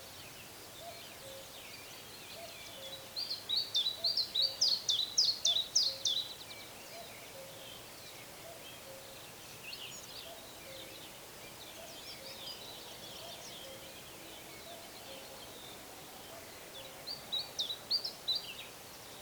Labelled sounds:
Common Chiffchaff (Phylloscopus collybita)
- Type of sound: song